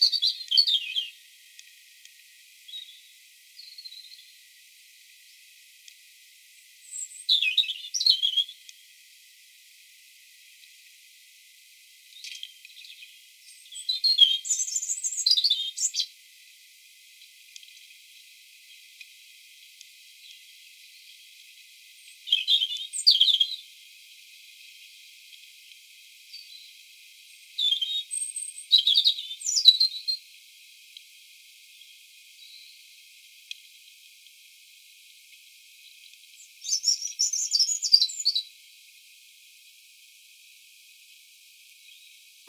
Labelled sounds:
European Robin (Erithacus rubecula)
- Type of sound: song